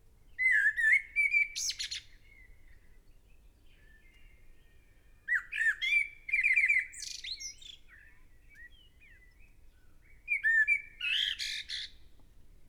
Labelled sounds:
Common Blackbird (Turdus merula)
- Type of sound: song